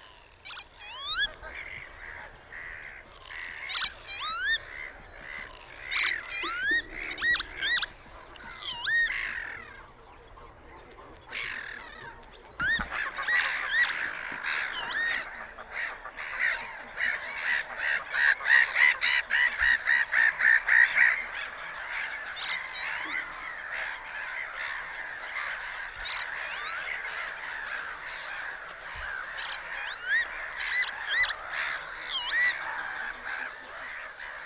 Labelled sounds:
Northern Lapwing (Vanellus vanellus)
- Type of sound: song